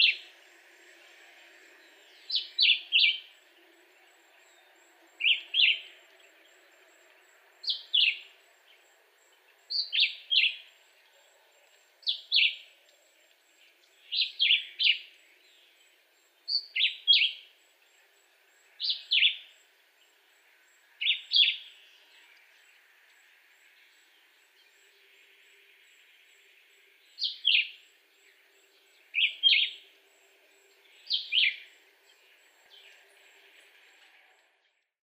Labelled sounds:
Black-whiskered Vireo (Vireo altiloquus)
- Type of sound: song